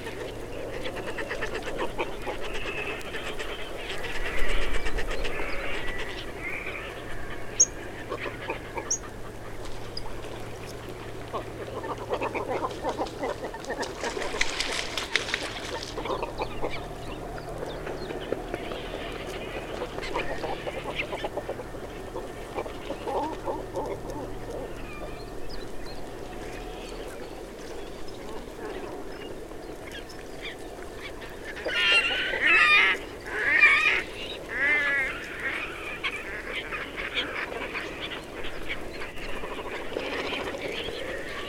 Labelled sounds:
Great Cormorant (Phalacrocorax carbo)